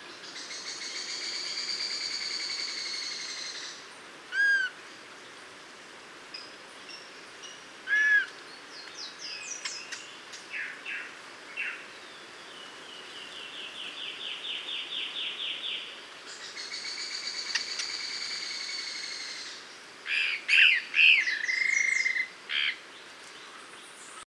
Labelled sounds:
Swainson's Flycatcher (Myiarchus swainsoni)